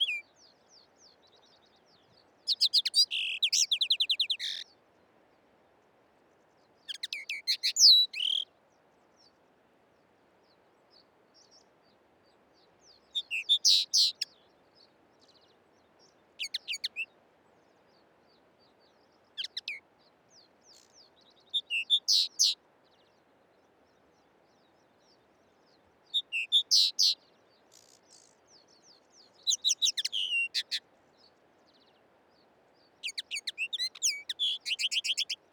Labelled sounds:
Common Linnet (Linaria cannabina)
- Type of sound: song